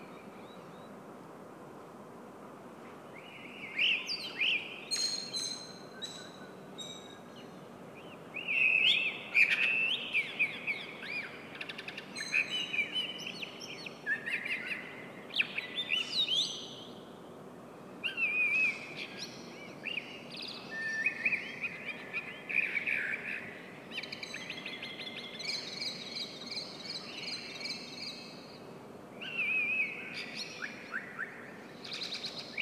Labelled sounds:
Chinese Blackbird (Turdus mandarinus)